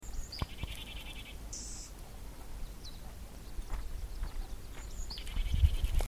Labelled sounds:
Acacia Tit (Melaniparus thruppi)
- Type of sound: call
- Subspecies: thruppi
- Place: May Gago area, Somaliland, Somalia
- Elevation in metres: 1300
- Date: 2010-12-11 08:45